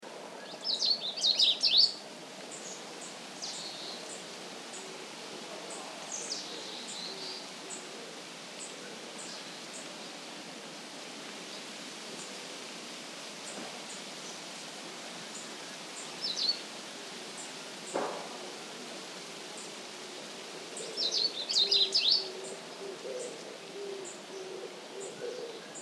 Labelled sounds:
Long-tailed Rosefinch (Carpodacus sibiricus)
- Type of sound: song
- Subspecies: ussuriensis
- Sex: male
- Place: Honghe National Nature Reserve, Heilongjiang, China
- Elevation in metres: 50
- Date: 2012-07-02 10:45